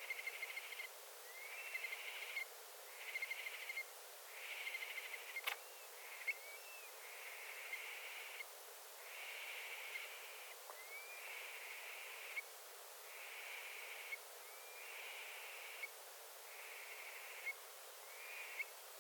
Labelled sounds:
Eurasian Stone-curlew (Burhinus oedicnemus)